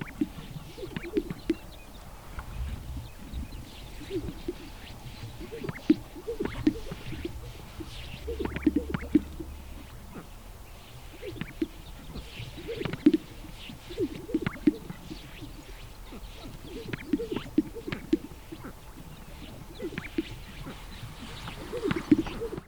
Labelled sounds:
Sage Grouse (Centrocercus urophasianus)
- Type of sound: song